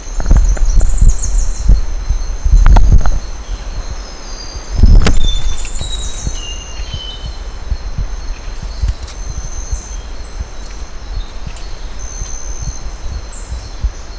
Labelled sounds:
Northern Nightingale-Wren (Microcerculus philomela)